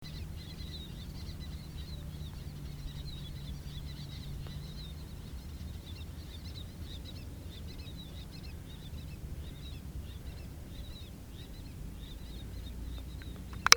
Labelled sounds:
Saunders's Tern (Sternula saundersi)
- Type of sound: call
- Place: Jeddah, Jeddah, Makkah Province, Saudi Arabia
- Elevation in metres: 0
- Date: 2020-08-13 07:30